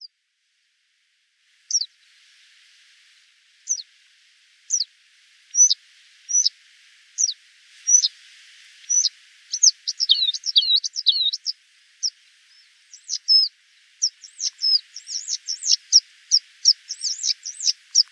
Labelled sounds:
Paddyfield Warbler (Acrocephalus agricola)
- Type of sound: call, song
- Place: Comuna Mihai Viteazu, Județul Constanța, Romania
- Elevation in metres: 0
- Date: 2014-05-06 15:30